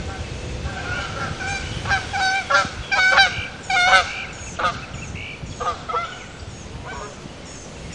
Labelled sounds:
Canada Goose (Branta canadensis)
- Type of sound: call, flight call
- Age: adult
- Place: Norman, Cleveland County, Oklahoma, United States
- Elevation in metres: 340
- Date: 2020-05-02 06:30
- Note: Low pass filtered (10,000 Hz, 48 dB), and amplified to new peak amplitude of 0.0 in Audacity. Recording equipment: Marantz Solid State Recorder PMD561, Sennheiser Shotgun Microphone MKE 600